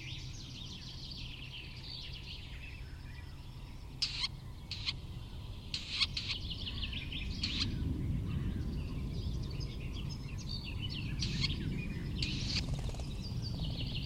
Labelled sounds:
Red-backed Shrike (Lanius collurio)